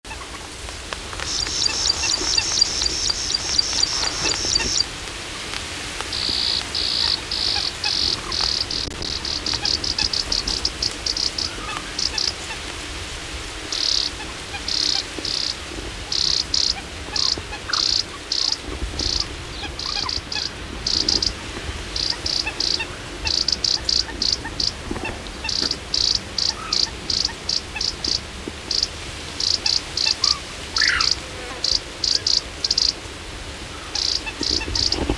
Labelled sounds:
Delicate Prinia (Prinia lepida)
- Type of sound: call, song
- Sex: male
- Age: adult
- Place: Judailiyat, Kuwait
- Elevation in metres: 0
- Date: 2011-03-23 13:08
- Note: I was standing along a water channel discharging to the sea. The bird was on reeds Phragmites australis and the running water between us. The bird started singing and then calling